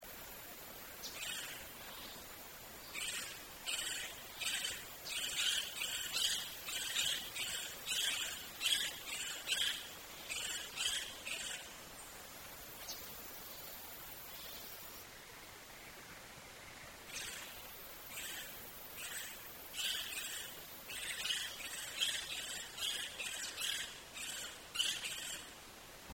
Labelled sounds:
Golden-naped Woodpecker (Melanerpes chrysauchen)
- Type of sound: call
- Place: Charco Azul, Puerto Armuelles, Chiriquí, Panama
- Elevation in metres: 100
- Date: 2011-03-05 11:00
- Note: 2 courting birds counter-calling